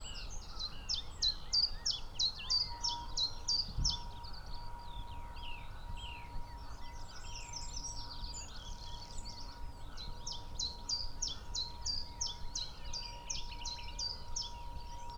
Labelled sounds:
Common Chiffchaff (Phylloscopus collybita)
- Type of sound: song
- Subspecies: collybita
- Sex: male
- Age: adult
- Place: Ryedale District (near West Lutton), North Yorkshire, England, United Kingdom
- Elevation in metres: 80
- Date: 2023-04-09 07:20
- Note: Chiffchaff song ... not edited ... background noise